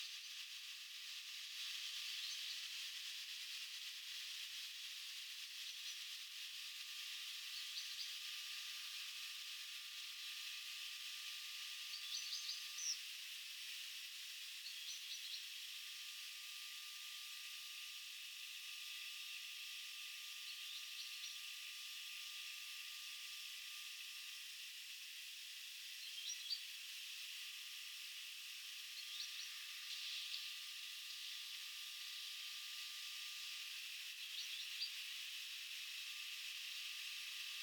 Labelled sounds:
Green Sandpiper (Tringa ochropus)
- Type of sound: nocturnal flight call
- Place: Plaça Vila VNG - Catalunya, Spain
- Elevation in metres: 20
- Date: 2021-09-11 05:10